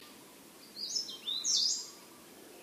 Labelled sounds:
Timor Leaf Warbler (Phylloscopus presbytes)
- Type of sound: song
- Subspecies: presbytes
- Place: Foho Lulik, Tilomar, Suai, East Timor
- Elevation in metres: 80
- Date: 2005-05-04 09:00
- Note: One of the most common forest birds on Timor